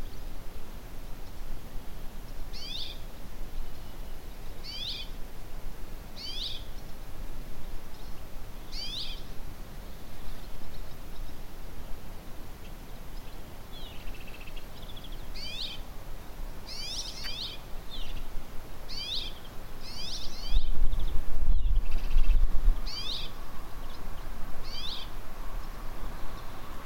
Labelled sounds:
Rock Sparrow (Petronia petronia)
- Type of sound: song